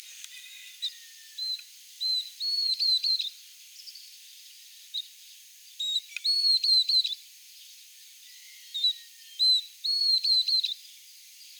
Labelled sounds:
Northern Beardless Tyrannulet (Camptostoma imberbe)
- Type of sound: song
- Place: Topolobampo, Ahome, Sinaloa, Mexico
- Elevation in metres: 40
- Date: 2020-06-22 07:00
- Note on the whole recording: mic Parabólico MA1Len 13" en Tascam DR-40X